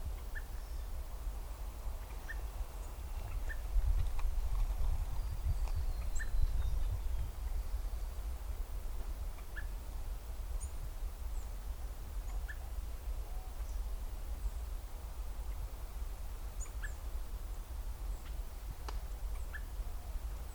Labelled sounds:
Shear-tailed Grey Tyrant (Muscipipra vetula)
- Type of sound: song